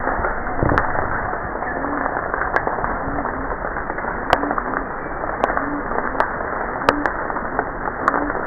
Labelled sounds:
Lemon Dove (Columba larvata)
- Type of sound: song
- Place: Dibililo camp, Mafwemiro forest, Mpwapwa, Dodoma Region, Tanzania
- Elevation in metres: 1972
- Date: 2019-06-03 06:23